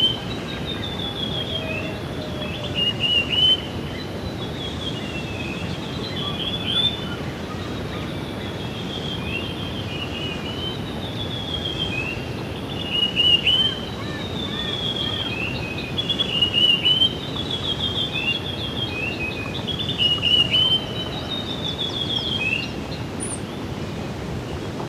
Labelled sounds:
Russet-crowned Warbler (Myiothlypis coronata)
- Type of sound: duet